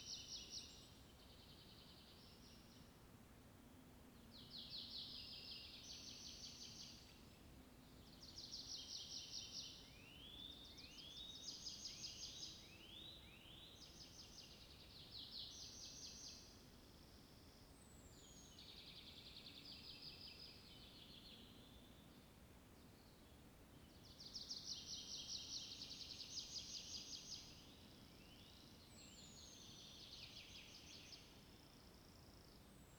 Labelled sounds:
Tree Pipit (Anthus trivialis)
- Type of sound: song